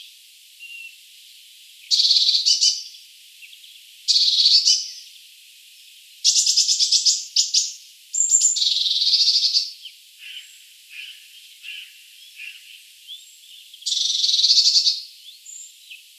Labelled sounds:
Eurasian Blue Tit (Cyanistes caeruleus)